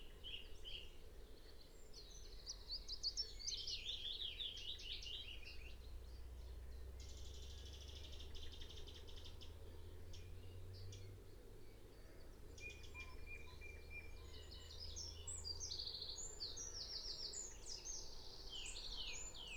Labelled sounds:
Willow Warbler (Phylloscopus trochilus)
- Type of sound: song
- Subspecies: trochilus
- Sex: male
- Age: adult
- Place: Ryedale District, (near West Lutton), North Yorkshire, England, United Kingdom
- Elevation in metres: 100
- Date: 2022-04-15 06:09